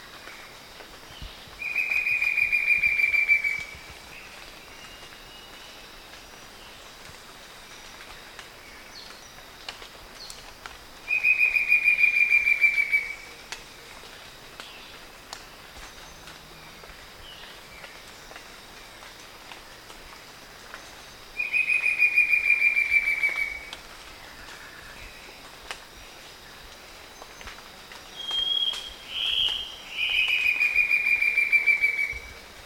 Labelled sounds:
East Amazonian Fire-eye (Pyriglena leuconota)
- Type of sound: song
- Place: Parauapebas, Pará, Brazil
- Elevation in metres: 550
- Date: 2022-04-13 07:30